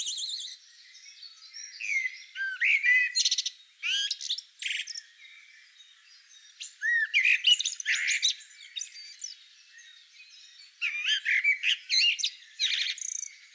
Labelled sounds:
Common Blackbird (Turdus merula)
- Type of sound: song